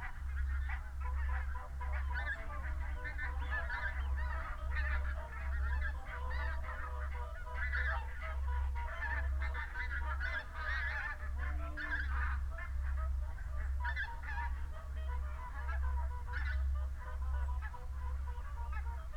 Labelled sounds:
Barnacle Goose (Branta leucopsis)